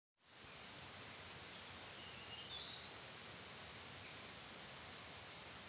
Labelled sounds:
Glossy-black Thrush (Turdus serranus)
- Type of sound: song
- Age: adult
- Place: La Sonadora, Calarcá, Quindío, Colombia
- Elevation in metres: 3000
- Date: 2022-03-08 07:00